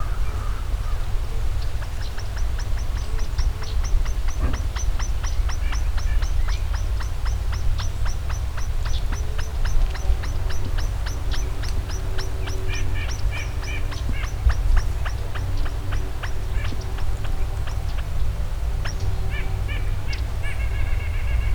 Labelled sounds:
Ruffed Grouse (Bonasa umbellus)
- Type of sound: call
- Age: adult
- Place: Nadeau Township (near Carney), Menominee County, Michigan, United States
- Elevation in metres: 240
- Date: 2023-10-05 10:00
- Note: Unmodified recording of two birds inadvertently flushed by recordist in open woodland near road. Instead of flying away, they walked through the undergrowth, and then another pair of adult birds walked away in the opposite direction